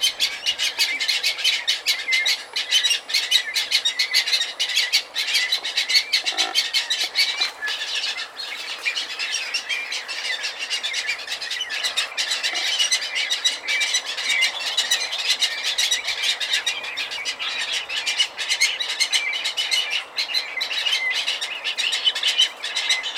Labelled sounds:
Western Cattle Egret (Bubulcus ibis)
- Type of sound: begging call